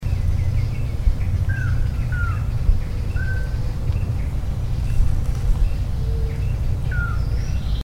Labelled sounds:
Lance-tailed Manakin (Chiroxiphia lanceolata)
- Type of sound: song
- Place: Colombia Parque Nacional Natural Macuira, Colombia
- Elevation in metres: 500
- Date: 2005-07-05 08:00